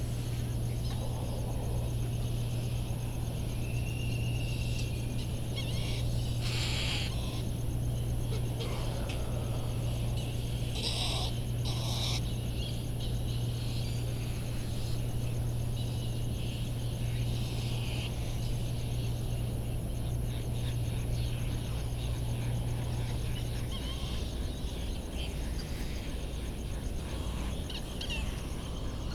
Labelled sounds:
Bonin Petrel (Pterodroma hypoleuca)